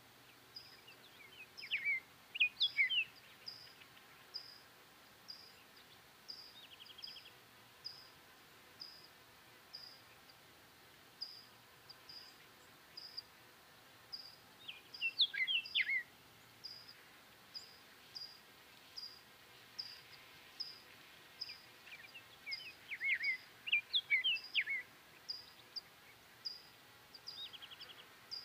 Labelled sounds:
Scott's Oriole (Icterus parisorum)
- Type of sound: song